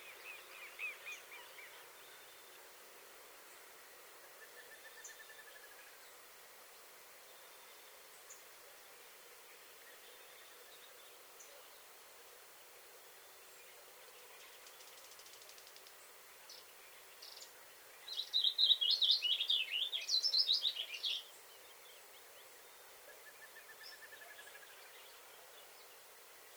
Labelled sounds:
Masked Yellowthroat (Geothlypis aequinoctialis)
- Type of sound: song